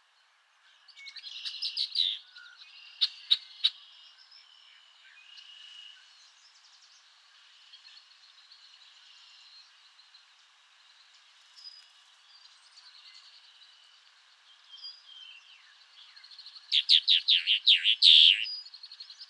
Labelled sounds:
Red-winged Blackbird (Agelaius phoeniceus)